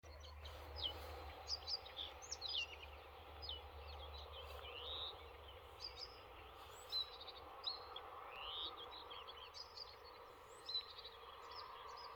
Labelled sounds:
Blyth's Reed Warbler (Acrocephalus dumetorum)
- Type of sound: song
- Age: adult
- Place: Vrådal, Kviteseid kommune, Vestfold og Telemark, Norway
- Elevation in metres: 240
- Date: 2022-06-12 04:06